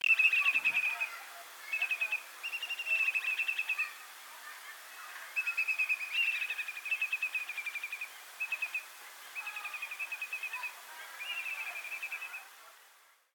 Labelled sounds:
Eurasian Whimbrel (Numenius phaeopus)
- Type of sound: nocturnal flight call